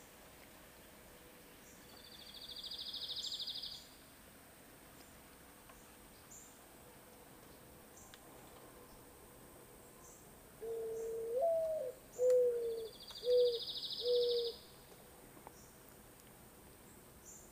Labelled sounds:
Mourning Dove (Zenaida macroura)
- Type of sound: song